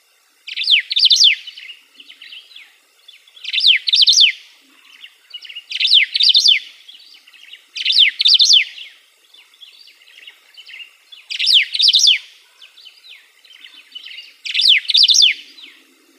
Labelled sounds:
Black-throated Saltator (Saltatricula atricollis)
- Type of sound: song
- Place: nascente ribeirão Monte Santo, Rio Sono, Tocantins, Brazil
- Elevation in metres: 300
- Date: 2016-08-29 17:00